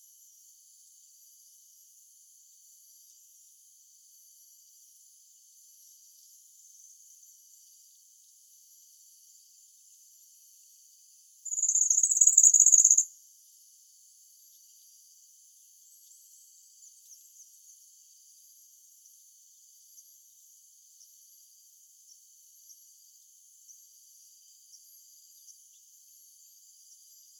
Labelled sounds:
Lanceolated Warbler (Locustella lanceolata)
- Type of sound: subsong